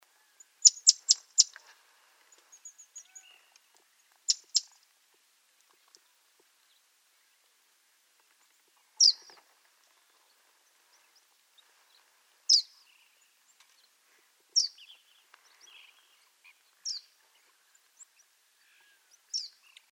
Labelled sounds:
Verdin (Auriparus flaviceps)
- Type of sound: call
- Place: Papago Well, Cabeza Prieta NWR, United States
- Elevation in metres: 200
- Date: 2019-02-26 08:35